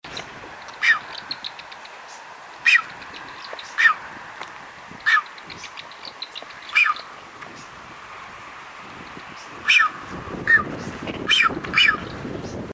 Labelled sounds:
Blue-footed Booby (Sula nebouxii)
- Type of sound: call
- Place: Isla de la Plata, Manabí Province, Ecuador
- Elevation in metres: 90
- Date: 2017-12-17 12:30
- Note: About 5ft away on ground nest surrounded by dry scrub